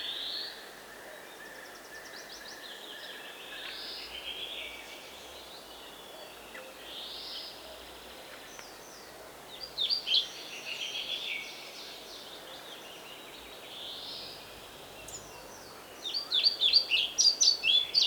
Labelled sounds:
European Pied Flycatcher (Ficedula hypoleuca)
- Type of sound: song